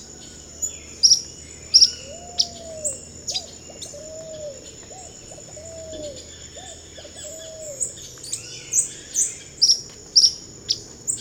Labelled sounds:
Scaly-breasted Hummingbird (Phaeochroa cuvierii)
- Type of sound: song